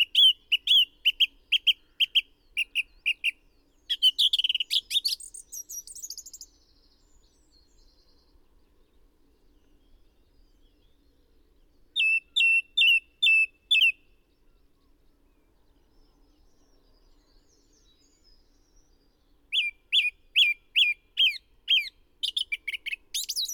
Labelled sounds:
Song Thrush (Turdus philomelos)
- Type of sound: song